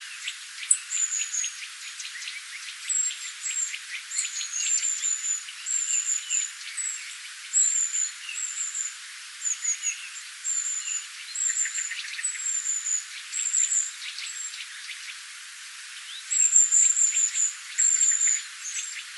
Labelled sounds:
Long-tailed Tit (Aegithalos caudatus)
- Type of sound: high pitched trills
- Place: Augsburg, Siebentischwald, naer Lech km:49, 8, Germany
- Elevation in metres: 500
- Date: 2013-10-04 08:00
- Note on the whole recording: in mixed forest with high rate of bushes...sound was trapped